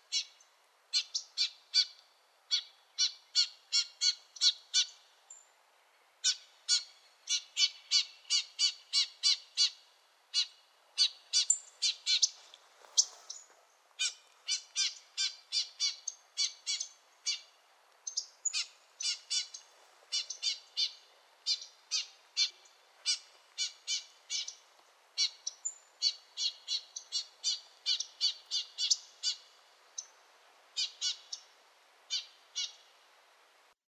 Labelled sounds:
House Wren (Troglodytes aedon)
- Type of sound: alarm call